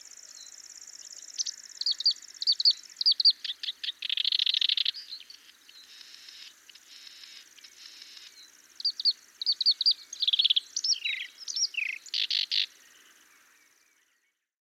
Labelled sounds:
Black-browed Reed Warbler (Acrocephalus bistrigiceps)
- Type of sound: song